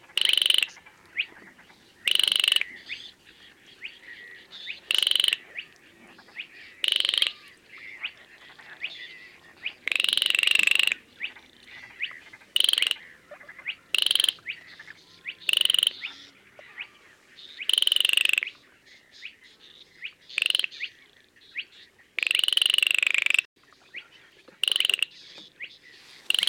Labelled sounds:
Baillon's Crake (Zapornia pusilla)
- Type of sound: song